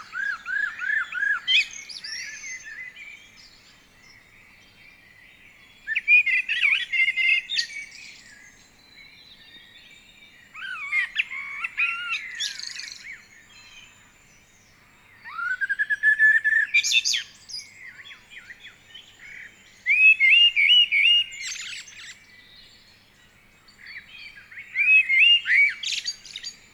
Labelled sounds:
Common Blackbird (Turdus merula)